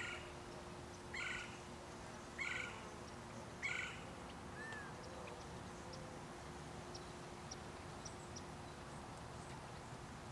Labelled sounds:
Gila Woodpecker (Melanerpes uropygialis)